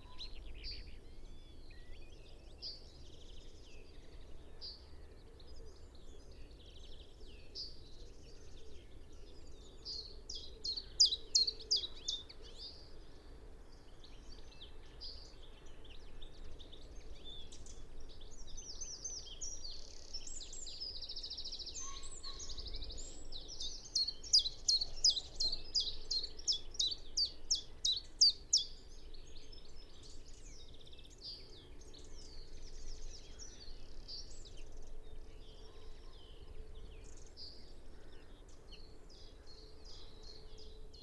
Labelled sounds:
Common Chiffchaff (Phylloscopus collybita)
- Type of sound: song